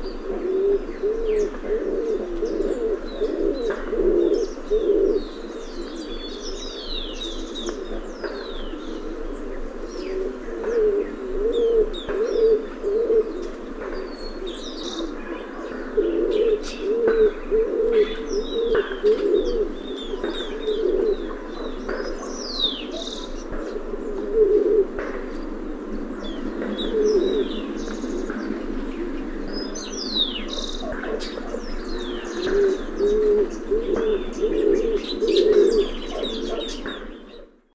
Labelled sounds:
Rock Dove (Columba livia)
- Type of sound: song
- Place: Pichincha: Guayllabamba, Ecuador
- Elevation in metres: 2140